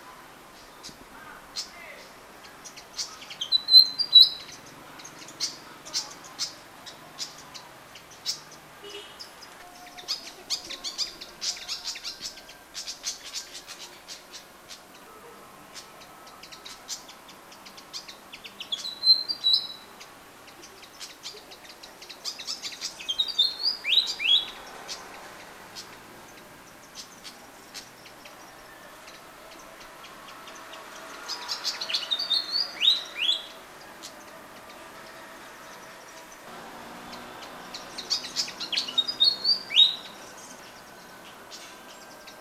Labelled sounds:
Malaysian Pied Fantail (Rhipidura javanica)